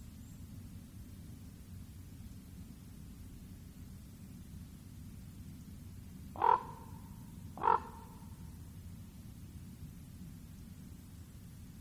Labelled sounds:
Northern Raven (Corvus corax)
- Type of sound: call